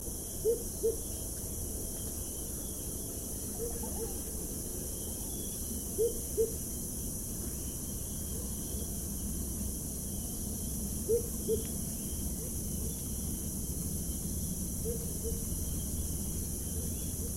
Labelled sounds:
Lesson's Motmot (Momotus lessonii)
- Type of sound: song
- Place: Ixhuatlan del Sureste, Veracruz, Mexico
- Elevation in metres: 30
- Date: 2016-06-02 09:00